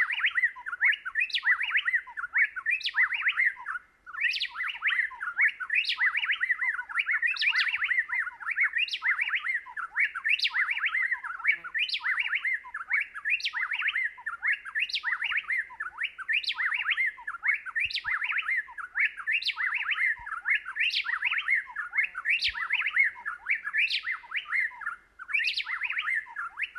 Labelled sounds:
Plain-tailed Wren (Pheugopedius euophrys)